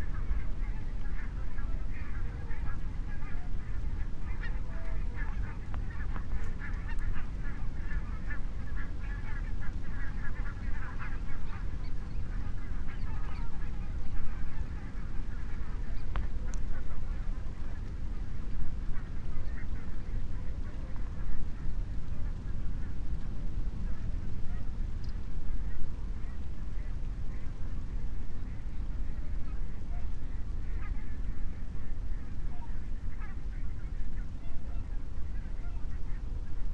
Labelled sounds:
Barnacle Goose (Branta leucopsis)